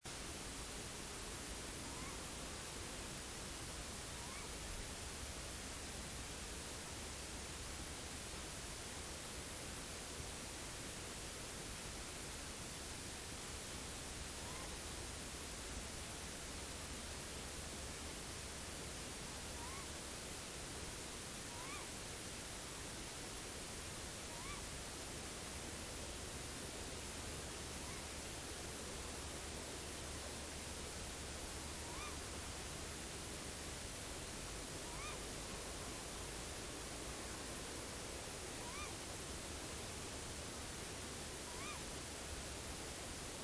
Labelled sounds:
Tawny Owl (Strix aluco)
- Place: Blebocraigs, Fife, Scotland, United Kingdom
- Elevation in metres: 130
- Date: 2022-03-18 02:32
- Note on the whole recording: Recorded with an AudioMoth. Several calls followed by silence, followed by heavy wing flaps